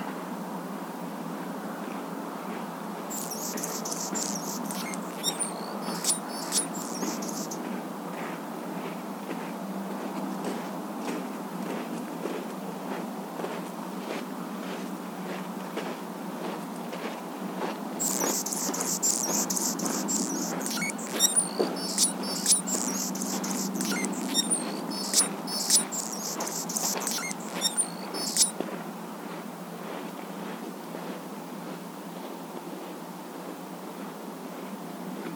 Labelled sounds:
Anna's Hummingbird (Calypte anna)
- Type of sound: song